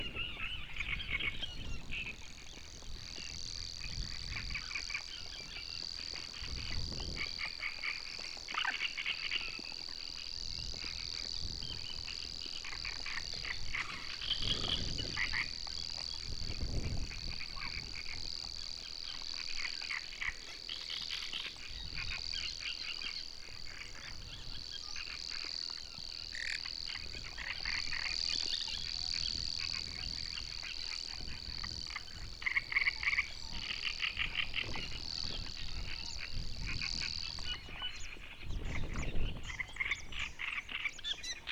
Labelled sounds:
Savi's Warbler (Locustella luscinioides)
- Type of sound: song
- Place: Doñana, Andalusia, Spain
- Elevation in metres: 10
- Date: 2015-04-26 13:30